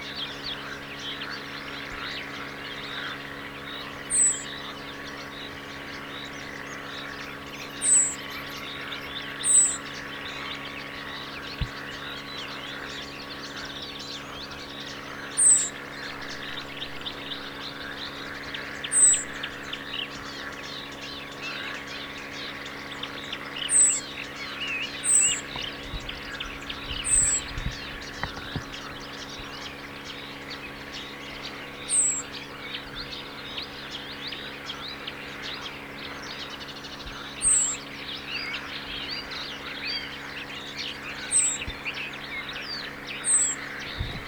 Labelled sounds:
Yellowhammer (Emberiza citrinella)
- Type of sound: call